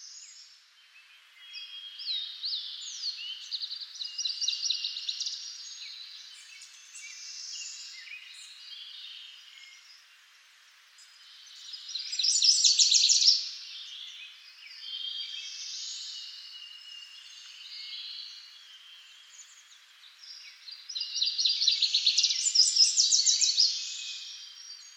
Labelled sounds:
American Yellow Warbler (Setophaga aestiva)
- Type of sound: song